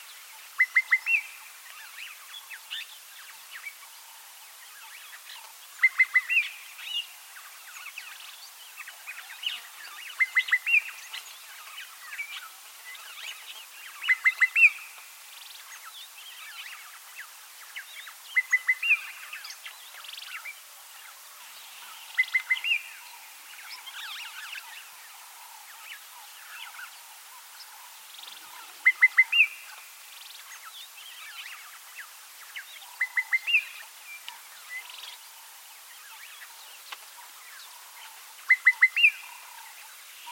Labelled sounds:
Bokmakierie (Telophorus zeylonus)
- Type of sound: song
- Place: Grahamstown, Western District, Eastern Cape, South Africa
- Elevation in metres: 320
- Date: 2016-04-03 10:00
- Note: Bird seen and heard calling from trees near a river